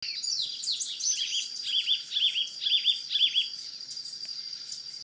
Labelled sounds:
Grey-eyed Greenlet (Hylophilus amaurocephalus)
- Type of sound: song, single song
- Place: Caconde, São Paulo, Brazil
- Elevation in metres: 900
- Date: 2020-02-06 06:00